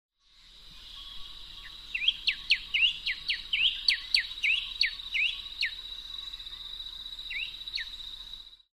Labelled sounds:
Black-and-white Shrike-flycatcher (Bias musicus)
- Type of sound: call
- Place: Buhoma, Bwindi Impenetrable Forest, Uganda
- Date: 2022-06-27 08:00